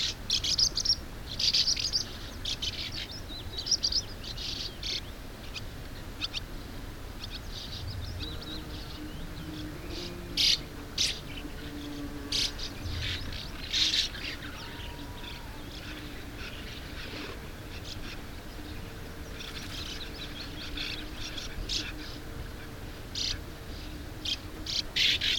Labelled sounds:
Sand Martin (Riparia riparia)